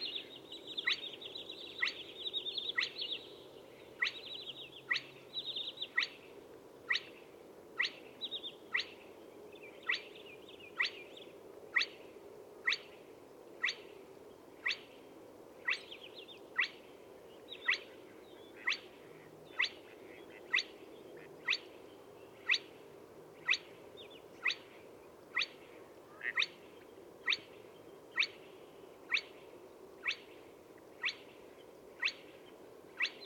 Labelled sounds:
Spotted Crake (Porzana porzana)
- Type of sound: song